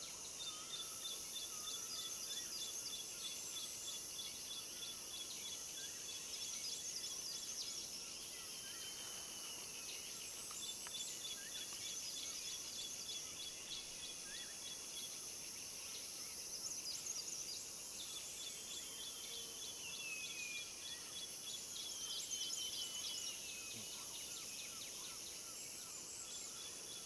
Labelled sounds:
Ashy Prinia (Prinia socialis)
- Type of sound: call
- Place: Dzuleke, Kohima, Nagaland, India
- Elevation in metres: 1900
- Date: 2016-05-18 07:30